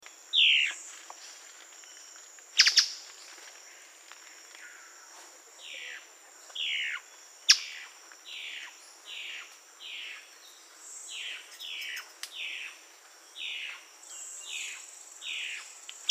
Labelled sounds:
Bare-eyed Antbird (Rhegmatorhina gymnops)
- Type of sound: call
- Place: Cristalino Jungle Lodge, MT, Brazil
- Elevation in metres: 250
- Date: 2009-10-18 08:20
- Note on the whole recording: two call types from a few birds at an antswarm